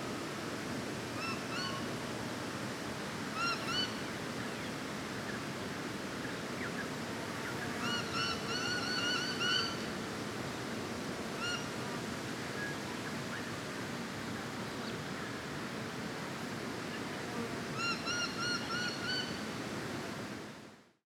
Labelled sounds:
Noisy Miner (Manorina melanocephala)
- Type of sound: call